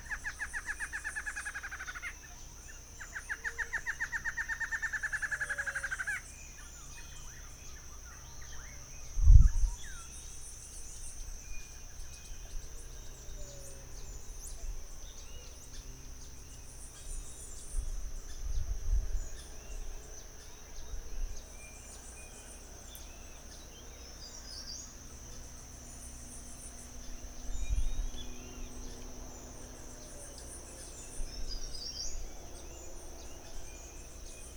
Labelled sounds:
Isthmian Wren (Cantorchilus elutus)